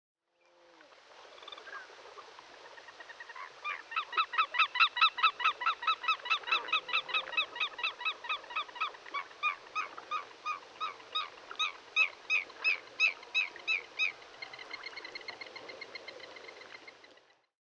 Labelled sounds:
Andean Lapwing (Vanellus resplendens)